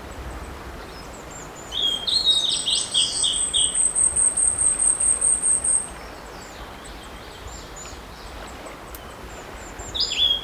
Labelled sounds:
Asian Stubtail (Urosphena squameiceps)
- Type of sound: song